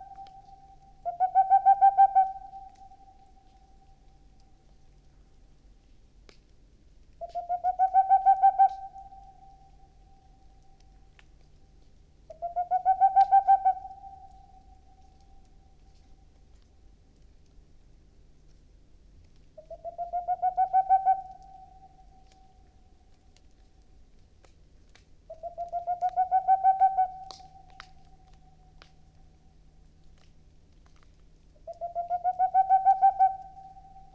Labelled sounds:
Boreal Owl (Aegolius funereus)
- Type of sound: song